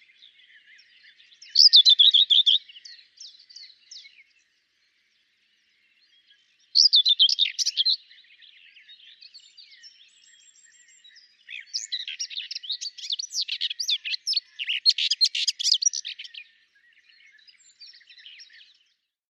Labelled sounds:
Common Whitethroat (Curruca communis)
- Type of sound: song